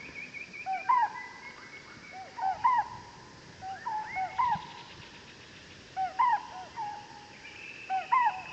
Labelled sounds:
Lineated Barbet (Psilopogon lineatus)
- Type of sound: song
- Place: Tmat Boey, Preah Vihear Province, Cambodia
- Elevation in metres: 70
- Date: 2015-03-06 10:30